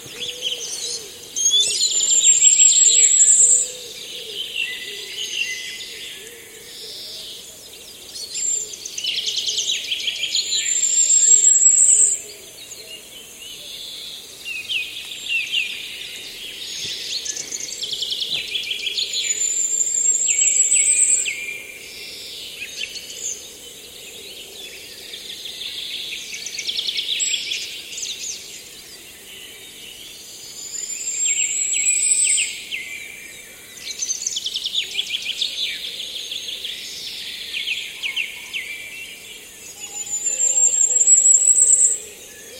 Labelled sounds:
Common Firecrest (Regulus ignicapilla)
- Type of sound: song
- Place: Väsby hage, Ekerö, Stockholms län, Sweden
- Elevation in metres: 10
- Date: 2016-05-07 09:00
- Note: Selection from same recording as XC338716